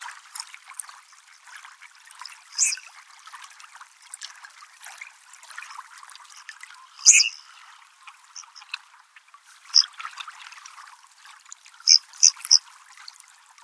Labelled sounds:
Red-crested Pochard (Netta rufina)
- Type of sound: call
- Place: Bloemendaal, Bloemendaal, North Holland, Netherlands
- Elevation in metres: 10
- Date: 2013-04-06 10:00